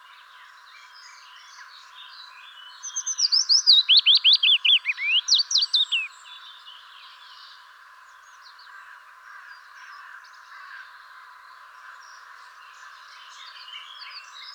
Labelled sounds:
Willow Warbler (Phylloscopus trochilus)
- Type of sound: song
- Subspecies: trochilus
- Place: Cambridge, Cambridgeshire, England, United Kingdom
- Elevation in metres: 10
- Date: 2016-05-12 06:54